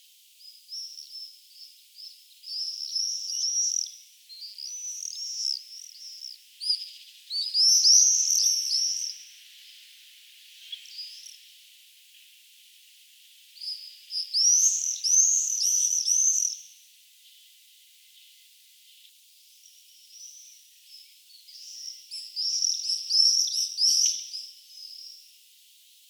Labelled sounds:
Common Swift (Apus apus)
- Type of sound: call, flight call
- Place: Germany Berlin, Pankow, Germany
- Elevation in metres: 50
- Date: 2013-06-16 20:43